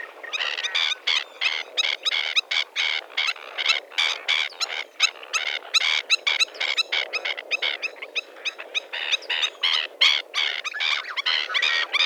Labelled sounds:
Black-necked Stilt (Himantopus mexicanus)